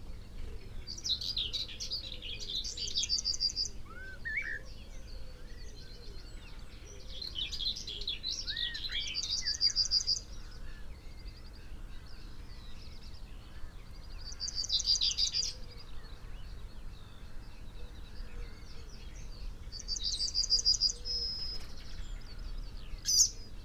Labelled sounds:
Common Whitethroat (Curruca communis)
- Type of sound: song